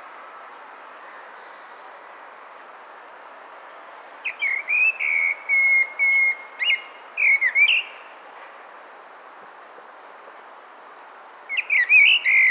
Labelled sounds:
Common Blackbird (Turdus merula)
- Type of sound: song